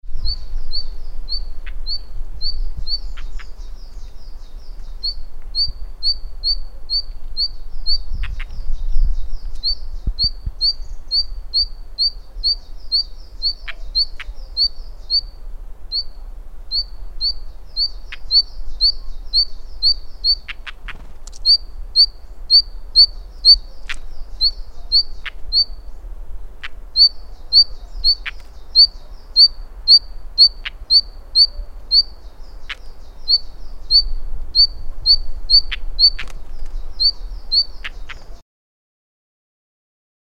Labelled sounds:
Himalayan Bluetail (Tarsiger rufilatus)
- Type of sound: call
- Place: Chele La, Bhutan
- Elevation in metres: 3800
- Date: 2010-01-05